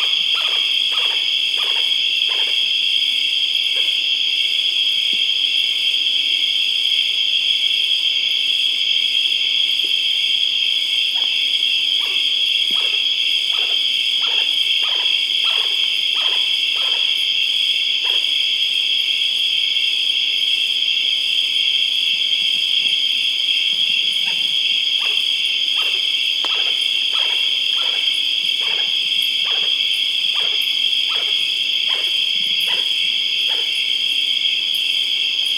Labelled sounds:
Western Screech Owl (Megascops kennicottii)
- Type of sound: alarm call